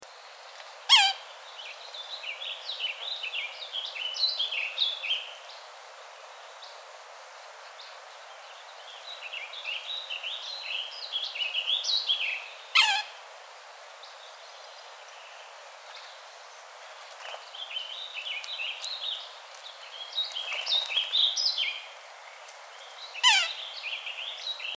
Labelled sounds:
Red-naped Sapsucker (Sphyrapicus nuchalis)
- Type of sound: call
- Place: Routt County, Colorado, United States
- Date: 2007-06-20 20:30
- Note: calls from a foraging male